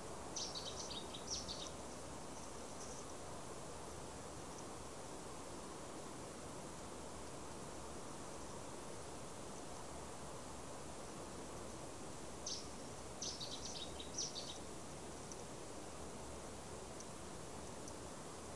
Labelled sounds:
Cetti's Warbler (Cettia cetti)
- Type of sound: song